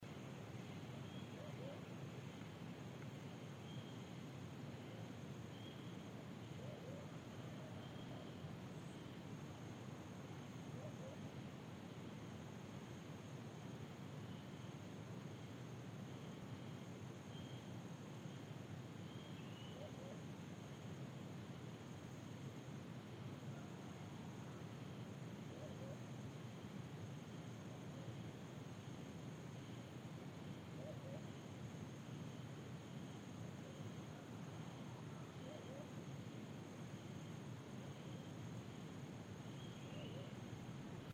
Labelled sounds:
White-faced Cuckoo-Dove (Turacoena manadensis)
- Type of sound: song
- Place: Toraut, Sulawesi, Indonesia
- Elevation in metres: 240
- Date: 2014-10-07 09:08